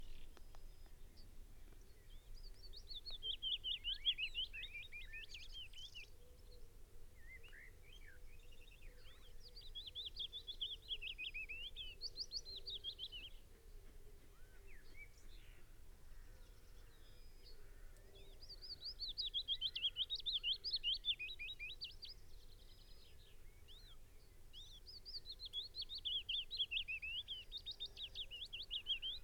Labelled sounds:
Willow Warbler (Phylloscopus trochilus)
- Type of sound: call, song
- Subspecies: trochilus
- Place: Ryedale District, (near Helperthorpe), North Yorkshire, England, United Kingdom
- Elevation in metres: 80
- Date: 2019-06-13 06:32